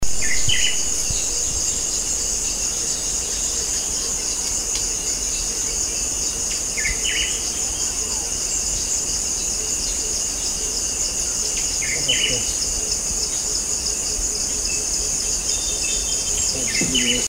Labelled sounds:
Red-tailed Greenbul (Criniger calurus)
- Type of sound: song
- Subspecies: verreauxi
- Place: Kakum National Park, Ghana
- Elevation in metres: 100
- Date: 2010-03-02